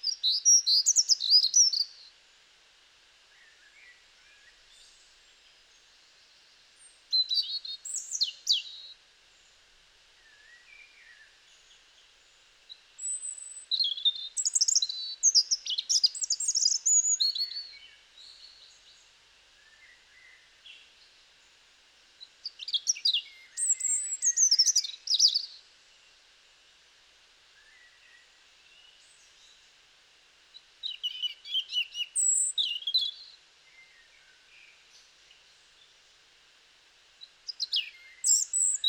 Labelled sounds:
European Robin (Erithacus rubecula)
- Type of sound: song